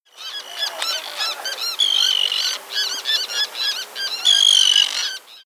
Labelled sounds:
Common Tern (Sterna hirundo)
- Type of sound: flight call
- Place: Pointe Liberté, Macouria, French Guiana
- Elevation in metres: 10
- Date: 2020-07-25 17:30